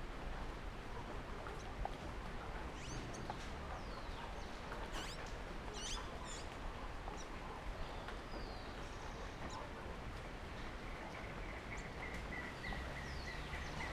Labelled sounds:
Blue-grey Tanager (Thraupis episcopus)
- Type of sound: song